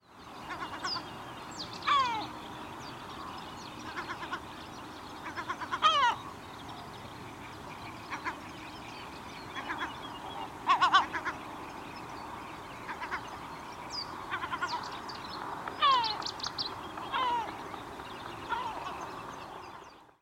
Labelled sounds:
Yellow-legged Gull (Larus michahellis)
- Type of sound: call, flight call
- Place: Villeneuve-lès-Maguelone, Hérault, Occitanie, France
- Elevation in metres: 0
- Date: 2020-06-11 08:00